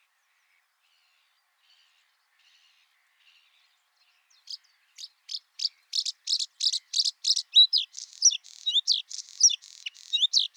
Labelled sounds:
Bluethroat (Luscinia svecica)
- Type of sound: song
- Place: Hensies, Hainaut, Wallonie, Belgium
- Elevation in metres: 20
- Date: 2017-03-28 07:00